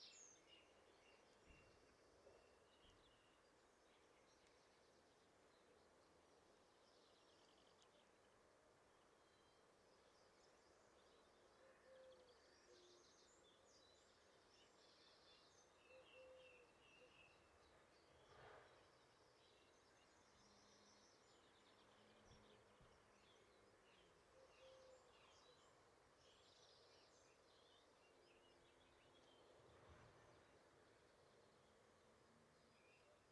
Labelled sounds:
Song Thrush (Turdus philomelos)